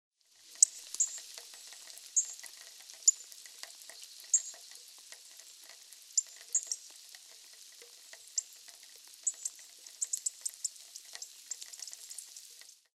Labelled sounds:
Hodgson's Redstart (Phoenicurus hodgsoni)
- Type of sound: call
- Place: Bei Zha Forest Reserve, Nangqian, Qinghai, China
- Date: 2019-07-14 08:30
- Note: Calls of a male. Rain